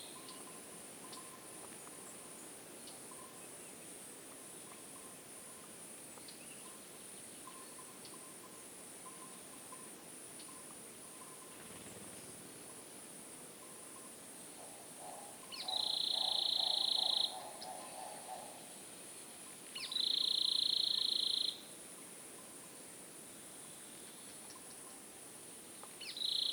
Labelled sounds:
Chestnut-throated Apalis (Apalis porphyrolaema)
- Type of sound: song